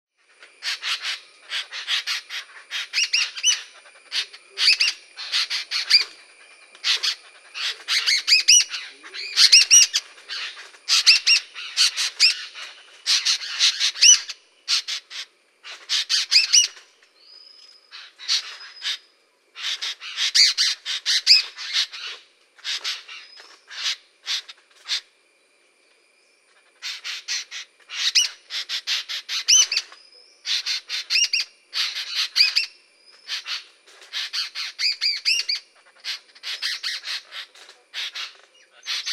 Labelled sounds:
Jungle Babbler (Argya striata)
- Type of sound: call
- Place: Thattekad--The Hornbill Camp, Ernakulam County, Kerala, India
- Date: 2017-04-11 12:00